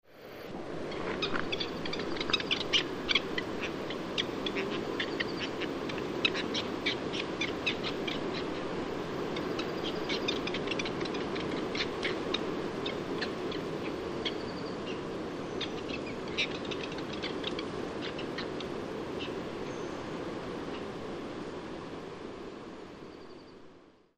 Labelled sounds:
White-tailed Tropicbird (Phaethon lepturus)
- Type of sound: call
- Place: Mount Maungapu, Aitutaki, Cook Islands, New Zealand
- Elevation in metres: 124
- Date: 2012-07-25 12:28
- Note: Same birds as XC 110887. Group of 4 birds soaring about 60m high over breeding colony interacting. Recording equipment: Telinga Pro 7 Stereo Dat Mic, Sound Devices 702